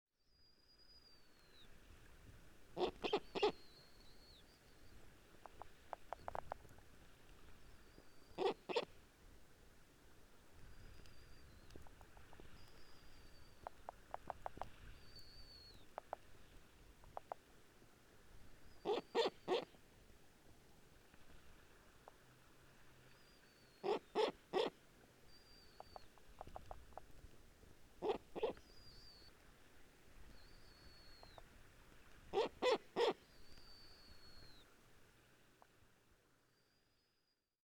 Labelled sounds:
Snowy Owl (Bubo scandiacus)
- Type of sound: begging call, call
- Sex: female
- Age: juvenile
- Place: Norrbottens län, Sweden
- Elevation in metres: 400
- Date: 2015-07-14 22:32
- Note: Female and juvenil at nest. Recorded with a hidden microphone Telinga SSM